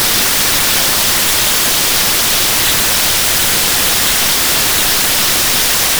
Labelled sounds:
Leptophyes boscii
- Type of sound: calling song
- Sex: male
- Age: adult
- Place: Verona, Mt. Baldo, Italy
- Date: 1981-07-10
- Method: studio recording
- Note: Filename: lebo8113_250.wav; light: position-detection lamp; tape no.: R81-2; unbeklebt; Mikroentfernung 7 cm